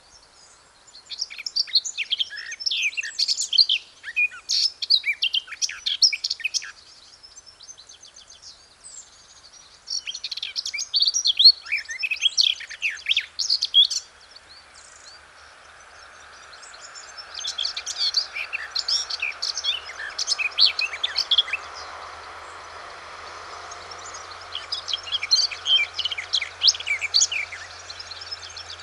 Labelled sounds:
Garden Warbler (Sylvia borin)
- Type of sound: song